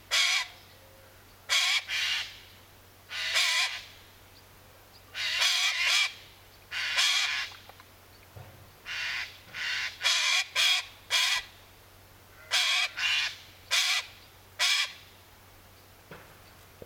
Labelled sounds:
Eurasian Jay (Garrulus glandarius)